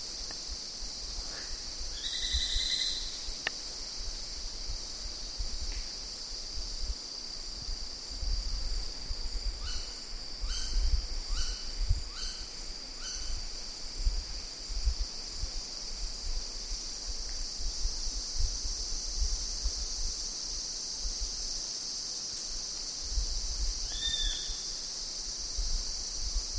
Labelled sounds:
Spangled Drongo (Dicrurus bracteatus)
- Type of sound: call
- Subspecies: morotensis
- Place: East Morotai, Morotai Island, North Maluku, Indonesia
- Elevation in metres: 600
- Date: 2014-07-01 14:24
- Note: Various calls. In primary forest